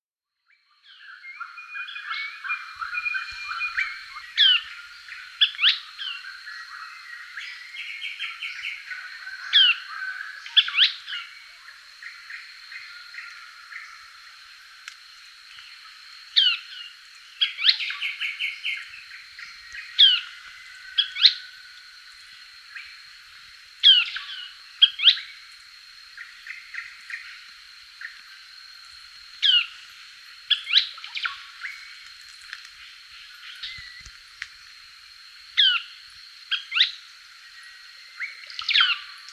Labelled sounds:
Plain-crowned Spinetail (Synallaxis gujanensis)